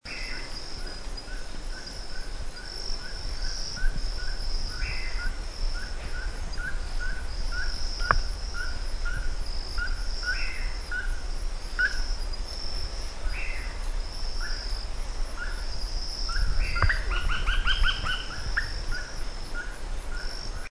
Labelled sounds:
Short-tailed Nighthawk (Lurocalis semitorquatus)
- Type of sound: call, song
- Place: Tucuruí dam, left margin of the lake, state of Pará, Brazil
- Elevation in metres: 70
- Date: 2007-09-26 06:00